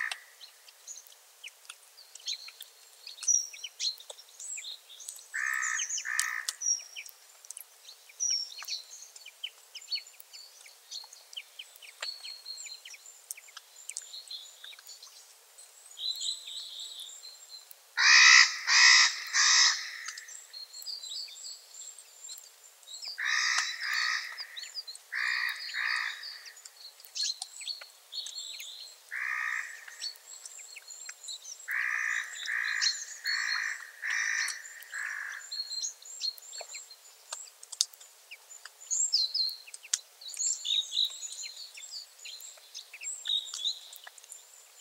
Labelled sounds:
Spotted Nutcracker (Nucifraga caryocatactes)
- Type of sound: call